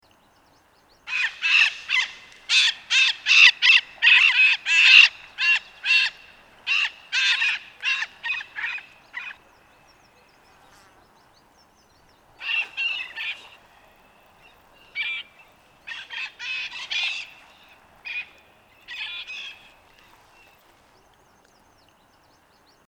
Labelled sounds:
Golden-plumed Parakeet (Leptosittaca branickii)
- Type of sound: call
- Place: Acanama, Loja, Ecuador
- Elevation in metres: 3300
- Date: 2013-02-01 09:10
- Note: natural vocalizations; calls from five birds flying over paramo between patches of elfin forest